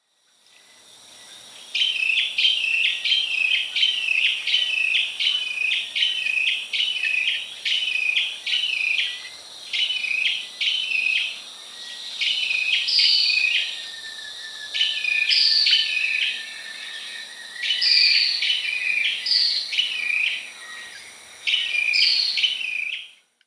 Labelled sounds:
Dark-necked Tailorbird (Orthotomus atrogularis)
- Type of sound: song
- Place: Lower Kinabatangan River, Sabah, Borneo, Malaysia
- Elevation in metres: 10
- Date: 2015-07-14 08:30